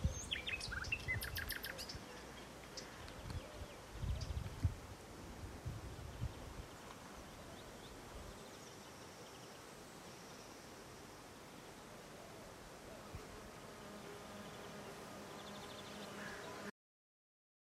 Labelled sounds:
Common Nightingale (Luscinia megarhynchos)
- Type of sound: song